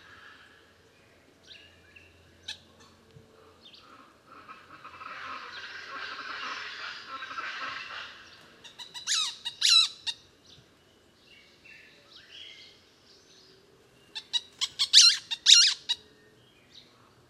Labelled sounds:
Sulphur-bellied Flycatcher (Myiodynastes luteiventris)
- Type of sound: call